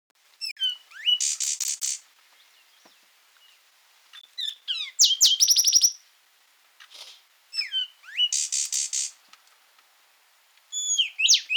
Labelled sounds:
Zapata Wren (Ferminia cerverai)
- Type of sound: song
- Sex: male
- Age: adult
- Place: Asiento Santo Thomãs, Ciénaga de Zapata, Matanzas, Cuba
- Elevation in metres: 5
- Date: 2024-02-21 07:30
- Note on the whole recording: Playback was used initially to attract the bird, but ended at least one minute before recording began. The bird sang from near the top of a shrub and did not change perches during this recording. A hi-pass filter (1kHz) was applied to the original WAV file to reduce background noises